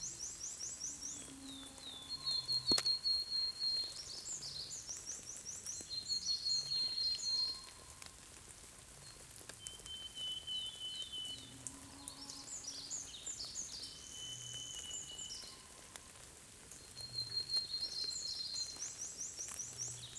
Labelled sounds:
Willow Tit (Poecile montanus)